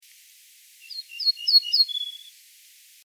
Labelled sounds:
Ortolan Bunting (Emberiza hortulana)
- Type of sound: song
- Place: Gmina Kórnik, Poznański, wielkopolskie, Poland
- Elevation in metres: 90
- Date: 2020-05-02 14:00